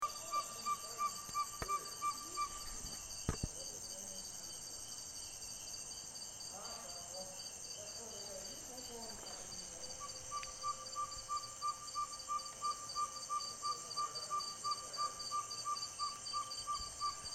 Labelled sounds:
Ferruginous Pygmy Owl (Glaucidium brasilianum)
- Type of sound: call
- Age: adult
- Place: PN Iguacu, Parana state, Brazil
- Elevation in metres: 220
- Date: 2020-10-02 21:22